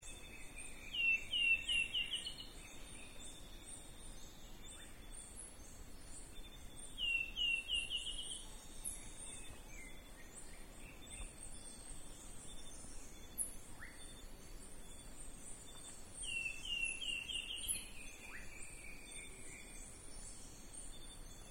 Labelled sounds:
Recurve-billed Bushbird (Clytoctantes alixii)
- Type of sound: song
- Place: Ocaña, Agua de la Virgen, Cerro de la virgen, Norte de Santander, Colombia
- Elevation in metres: 1570
- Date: 2013-06-21 07:00
- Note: Male responding to playback